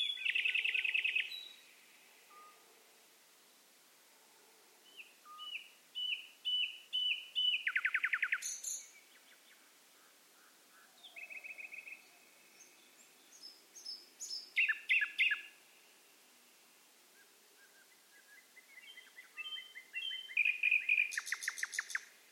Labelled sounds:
Common Nightingale (Luscinia megarhynchos)
- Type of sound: song